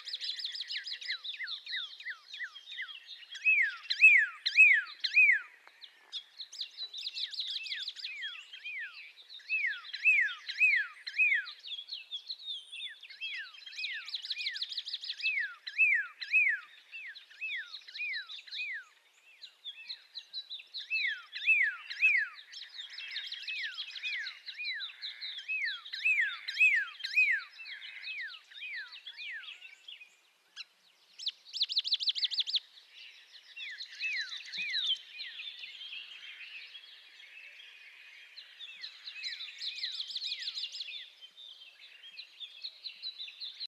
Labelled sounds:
Pyrrhuloxia (Cardinalis sinuatus)
- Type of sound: song